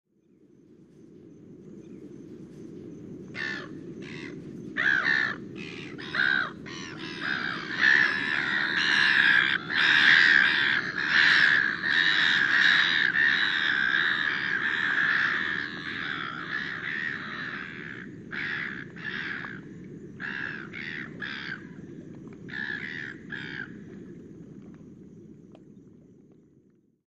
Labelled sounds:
Silver Gull (Chroicocephalus novaehollandiae)
- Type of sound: call
- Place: Mangrove Bay, Cape Range National Park, Exmouth, Australia
- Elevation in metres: 1
- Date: 2012-05-19 17:15
- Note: Natural vocalisation. Calls of a flock of about 50 birds passing overhead. Birds flying along shoreline at low tide. Recording equipment: Telinga Pro 7 Stereo Dat mic, sound devices 702